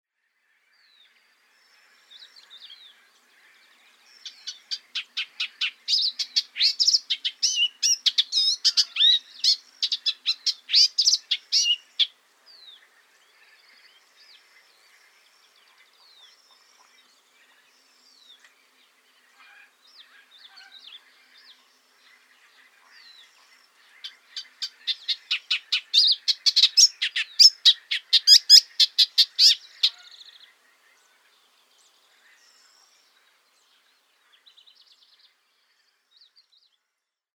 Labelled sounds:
Western Olivaceous Warbler (Iduna opaca)
- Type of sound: song
- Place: Sierra Sur (near Lantejuela), Sevilla, Andalucía, Spain
- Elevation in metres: 150
- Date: 2019-04-14 11:00